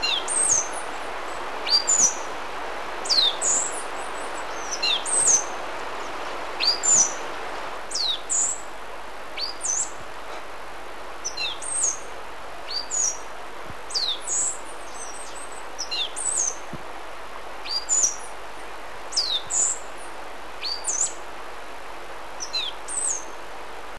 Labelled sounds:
Grey-browed Brushfinch (Arremon assimilis)
- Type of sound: song